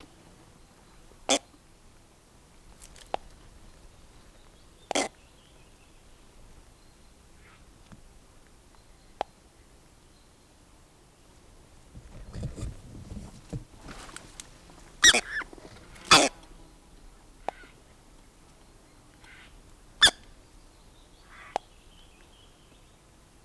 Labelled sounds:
Grey Heron (Ardea cinerea)
- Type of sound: call
- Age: nestling
- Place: Isle of Mull, Scotland, United Kingdom
- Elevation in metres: 30
- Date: 1980-06-14 13:00
- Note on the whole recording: bill snap and antagonistic calls to human ringer in nest